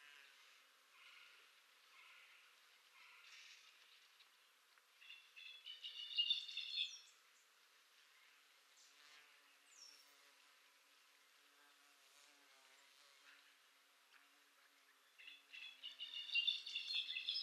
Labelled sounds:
Brown-backed Solitaire (Myadestes occidentalis)
- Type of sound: song